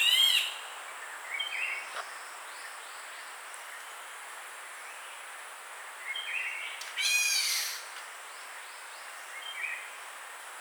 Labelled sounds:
Maroon Oriole (Oriolus traillii)
- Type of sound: call